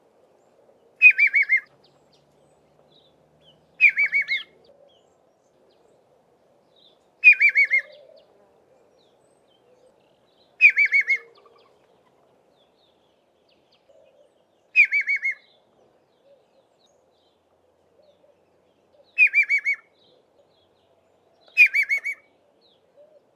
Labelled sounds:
Red-faced Mousebird (Urocolius indicus)
- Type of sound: song
- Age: adult
- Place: Makana Local Municipality (near Kings Heights), Western District, Eastern Cape, South Africa
- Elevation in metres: 280
- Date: 2021-10-10 10:00
- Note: Mousebird seen singing in the early morning in spring from a tree in a sheltered valley